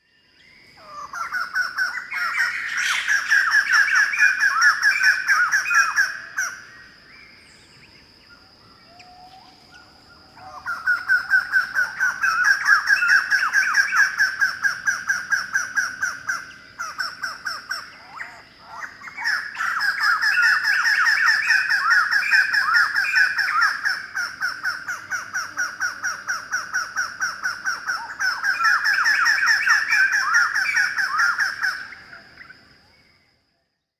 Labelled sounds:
White-crested Laughingthrush (Garrulax leucolophus)
- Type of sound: song
- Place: Radar Station Road, Khao Yai National Park, Thailand
- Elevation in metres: 750
- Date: 2016-04-26 07:00
- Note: At least two birds singing